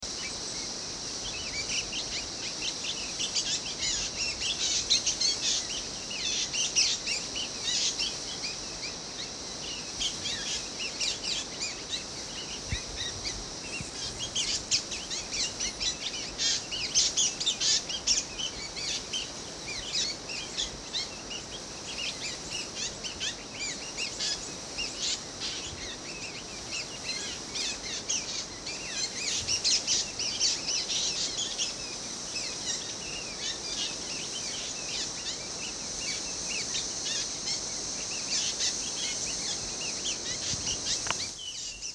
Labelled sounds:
Rennell White-eye (Zosterops rennellianus)
- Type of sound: call
- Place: Lavungu, Rennell Island, Solomon Islands
- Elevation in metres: 80